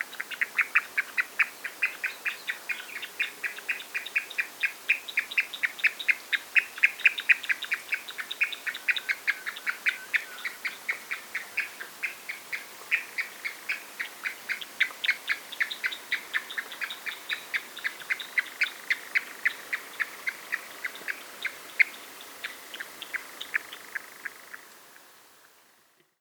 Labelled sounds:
European Nightjar (Caprimulgus europaeus)
- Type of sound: call